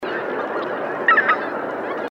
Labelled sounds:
Greater White-fronted Goose (Anser albifrons)
- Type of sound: flight call
- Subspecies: elgasi
- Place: Colusa NWR, Colusa County, California, United States
- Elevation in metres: 10
- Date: 2018-12-11 09:23
- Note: Typical flight call of the Tule goose subspecies (A. a. elgasi) of GWFG found in the Central Valley in winter; average pitch by difference between partials (see Fastl & Zwicker 2007. Psychoacoustics: Facts and Models 3rd ed. Springer-Verlag, Berlin) is approx. 1000 Hz: compare to MUCH higher pitch of the flight call of the more common subspecies in winter in the CV - see recording from this same location on 12-06-18 (approx 1600 Hz)